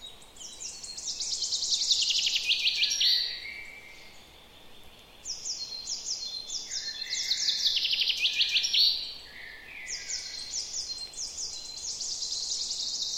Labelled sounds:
Common Chaffinch (Fringilla coelebs)
- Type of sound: song